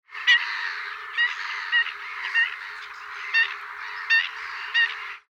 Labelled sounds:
Black-winged Stilt (Himantopus himantopus)
- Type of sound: flight call
- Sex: female
- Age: adult
- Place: Gmina Łęczyca (near Łęczyca), łęczycki, województwo łódzkie, Poland
- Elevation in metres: 100
- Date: 2020-05-15 12:00